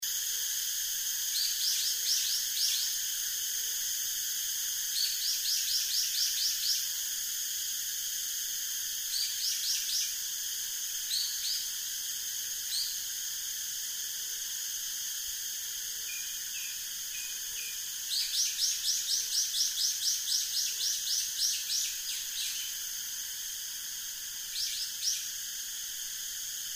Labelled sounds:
Brown-eared Bulbul (Hypsipetes amaurotis)
- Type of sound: call
- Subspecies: nagamichii
- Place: Lanyu Township, Taitung County, Taiwan Province, Taiwan
- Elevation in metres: 60
- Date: 2015-04-14 09:20